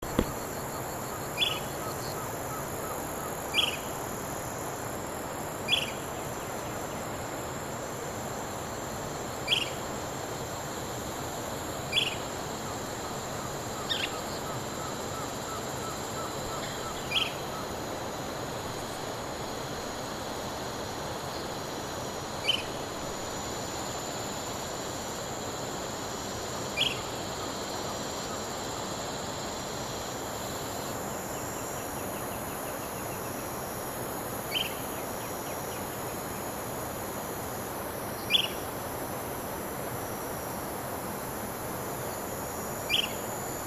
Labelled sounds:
Short-crested Flycatcher (Myiarchus ferox)
- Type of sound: call
- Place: Pipeline trail to Monopamba, Orito, Putumayo, Colombia
- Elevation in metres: 750
- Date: 2016-07-23 10:00